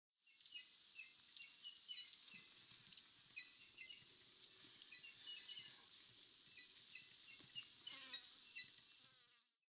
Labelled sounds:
Mouse-colored Penduline Tit (Anthoscopus musculus)
- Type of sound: song
- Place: Awash National Park, Ethiopia
- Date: 2015-12-06 7:00